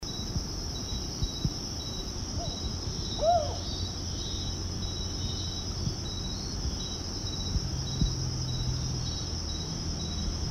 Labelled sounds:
Black-and-white Owl (Strix nigrolineata)
- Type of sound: song
- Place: Pichincha: Reserva Natural Kapari, San Miguel de los Bancos, Ecuador
- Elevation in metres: 950
- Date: 2021-06-18 18:21